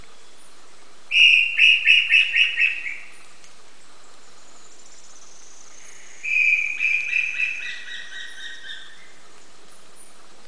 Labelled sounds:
Brown Tinamou (Crypturellus obsoletus)
- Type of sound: song
- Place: Campo Belo do Sul, Santa Catarina, Brazil
- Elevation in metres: 900
- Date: 2011-06-17 08:29